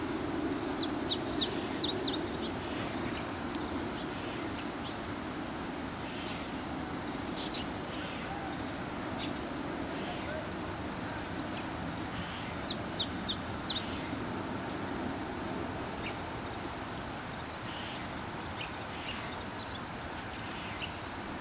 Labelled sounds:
Indigo Bunting (Passerina cyanea)
- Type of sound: subsong
- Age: juvenile
- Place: Ernest Oros Nature Preserve, Avenel, New Jersey, United States
- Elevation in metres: 0
- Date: 2020-08-06 07:30
- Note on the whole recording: wildflower field